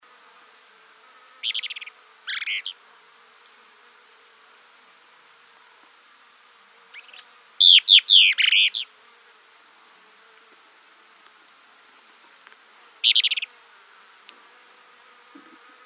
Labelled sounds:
Plain-crested Elaenia (Elaenia cristata)
- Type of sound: call, song
- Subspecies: cristata
- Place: Mucugê, Chapada Diamantina, Bahia, Brazil
- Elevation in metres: 1100
- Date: 2002-07-19 14:51
- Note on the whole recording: Road to Andaraí. Campo rupestre. A single bird which sang spontaneously for a long time, perched on top of a bush. This is Call A in our DVD-ROM 'Birds of Brazil'